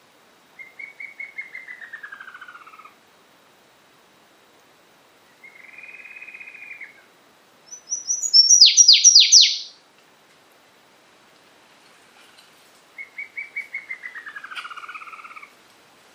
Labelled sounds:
Plain Antvireo (Dysithamnus mentalis)
- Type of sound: song
- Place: Porto Franco, Maranhão Ecopousada Brasil, Brazil
- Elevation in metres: 280
- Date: 2019-07-13 16:28